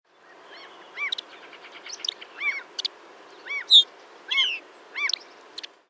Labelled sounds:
Lapland Longspur (Calcarius lapponicus)
- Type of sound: call, flight call
- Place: Lierne, Trøndelag, Norway
- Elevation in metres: 340
- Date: 2020-05-20 18:30